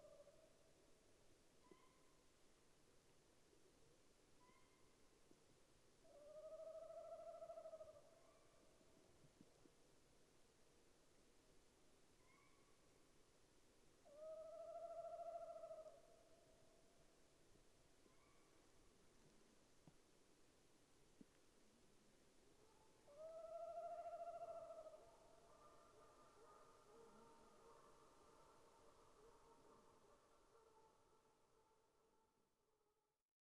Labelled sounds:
Tawny Owl (Strix aluco)